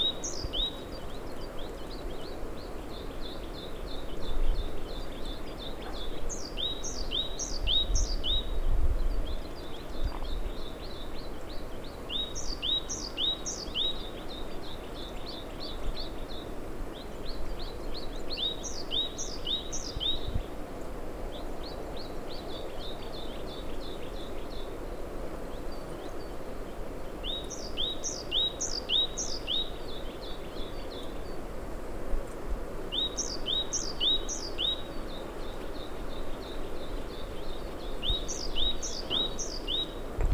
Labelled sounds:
Coal Tit (Periparus ater)
- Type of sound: song